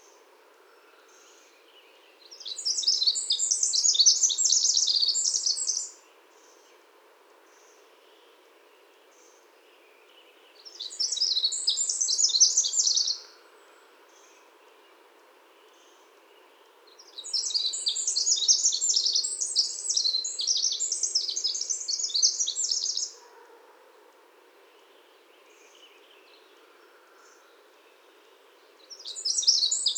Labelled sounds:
Pacific Wren (Troglodytes pacificus)
- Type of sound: song